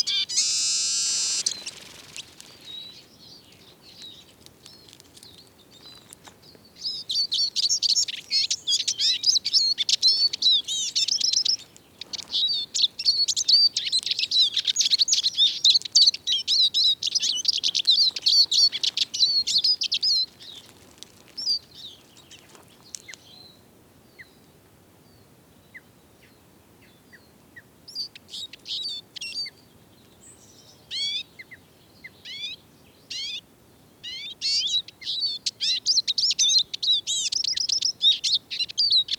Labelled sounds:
Eurasian Siskin (Spinus spinus)